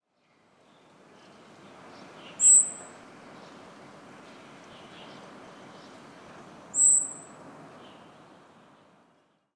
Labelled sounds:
Grey-backed Thrush (Turdus hortulorum)
- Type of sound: call
- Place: Tianlin Community, Shanghai, China
- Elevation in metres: 10
- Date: 2023-04-27 07:52